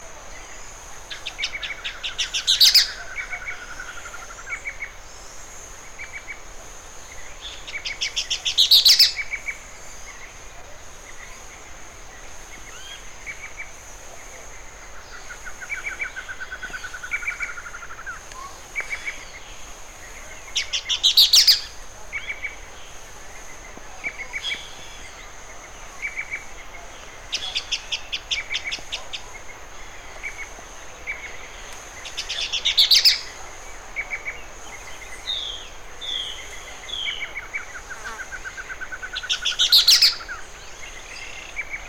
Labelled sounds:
Mouse-colored Tyrannulet (Phaeomyias murina)
- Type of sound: song
- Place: Morrocoy NP, Falcon, Venezuela
- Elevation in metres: 0
- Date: 1997-02-10 09:00
- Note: ID certainty 100%. (Archiv. tape 53 side B track 1 seq. A)